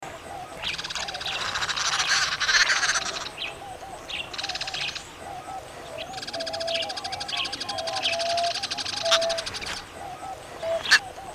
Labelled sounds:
Green Wood Hoopoe (Phoeniculus purpureus)
- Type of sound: call
- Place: Gambela, trail from the Metu road to the Baro River, Ethiopia
- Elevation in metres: 460
- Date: 2014-12-14 16:10
- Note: natural vocalization; various calls from a small group of birds moving through open, disturbed brushy habitat adjacent to secondary woodland